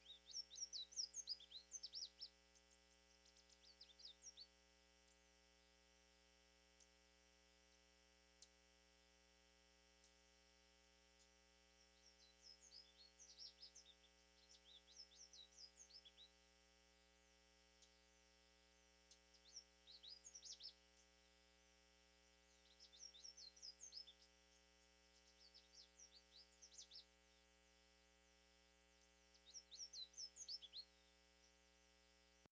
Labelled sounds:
Canada Warbler (Cardellina canadensis)
- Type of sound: song